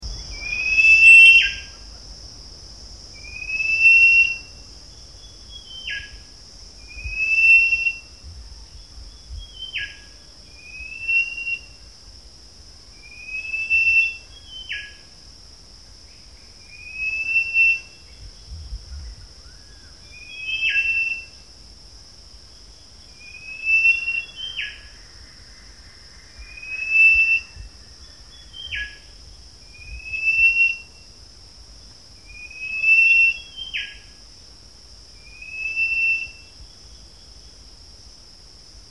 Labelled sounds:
Southern Shrikebill (Clytorhynchus pachycephaloides)
- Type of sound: song
- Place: Parc Provincial de La Riviere bleue, New Caledonia, France
- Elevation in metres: 550
- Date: 1998-12-12 09:00